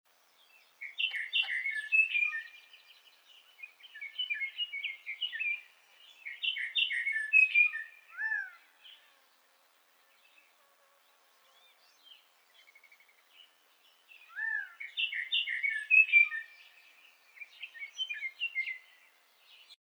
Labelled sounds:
Scott's Oriole (Icterus parisorum)
- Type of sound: song
- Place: Portal, Arizona, United States
- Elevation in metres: 1400
- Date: 2009-05-02 09:14
- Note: two birds singing (counter-singing?)